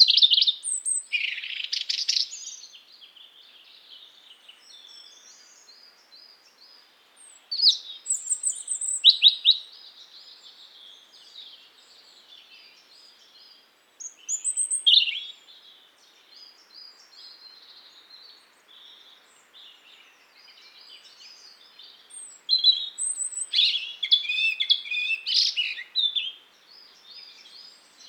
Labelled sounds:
European Robin (Erithacus rubecula)
- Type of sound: song